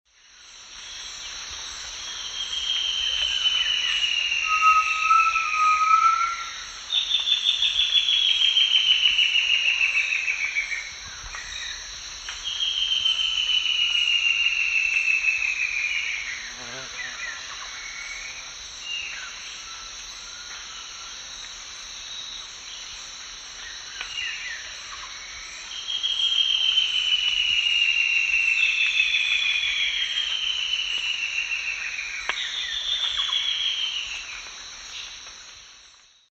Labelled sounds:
Ash-breasted Antbird (Myrmoborus lugubris)
- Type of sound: duet
- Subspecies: berlepschi
- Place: Sucumbíos: Island in Río Aguarico, Ecuador
- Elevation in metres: 190